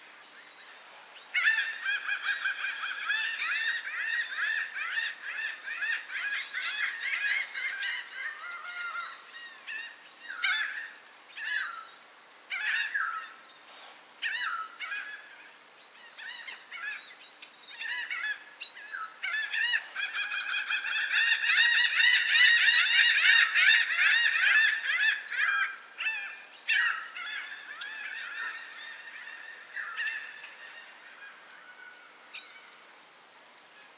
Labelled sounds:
Laughing Gull (Leucophaeus atricilla)
- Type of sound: call, flight call
- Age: adult
- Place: Ocean Breeze Hotel, Bonaire, Netherlands
- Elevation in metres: 0
- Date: 2021-07-31 06:33